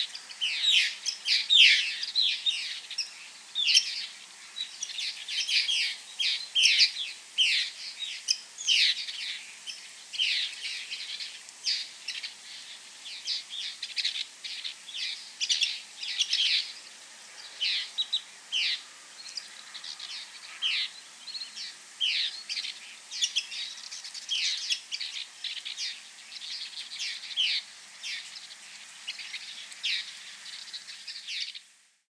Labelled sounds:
South African Cliff Swallow (Petrochelidon spilodera)